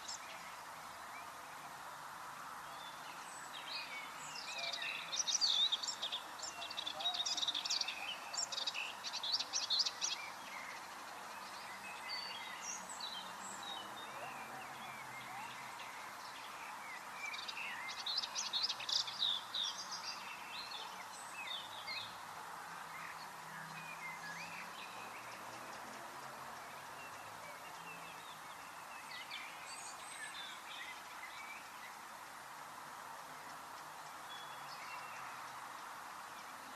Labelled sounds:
Melodious Warbler (Hippolais polyglotta)